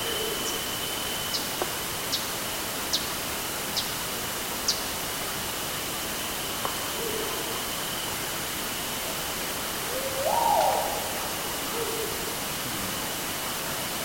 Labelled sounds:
African Wood Owl (Strix woodfordii)
- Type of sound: call